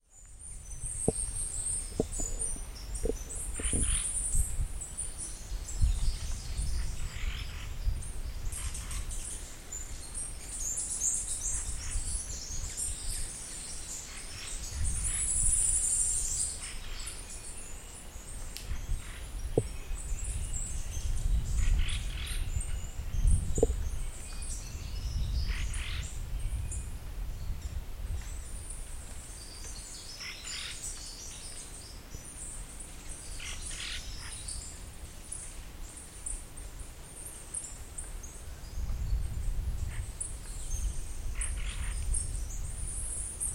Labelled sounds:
Sooty Thrush (Turdus nigrescens)
- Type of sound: call
- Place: Volcan Poas NP, Costa Rica
- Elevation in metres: 2300
- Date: 2015-07-09 06:30
- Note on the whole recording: Pair flew across road then giving 'growling' agitated calls from up bank, with busy mixed flock in canopy overhead